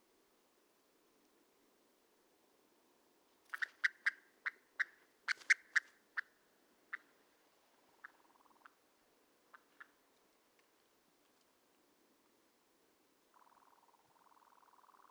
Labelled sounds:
European Nightjar (Caprimulgus europaeus)